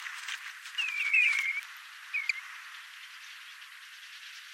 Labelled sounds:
Tawny-throated Dotterel (Oreopholus ruficollis)
- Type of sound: call
- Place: Laguna Blanca, Región de Magallanes y de la Antártica Chilena, Región de Magallanes y de la Antártica Chilena, Chile
- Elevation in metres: 300
- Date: 2015-04-14 09:30